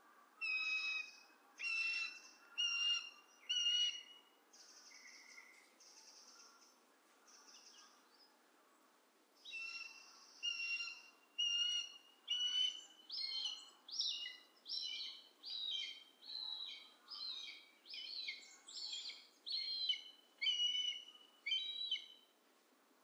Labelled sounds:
Common Buzzard (Buteo buteo)
- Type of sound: call
- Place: Landkreis Dahme-Spreewald (near Heidesee), Brandenburg, Germany
- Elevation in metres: 40
- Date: 2022-07-29 05:09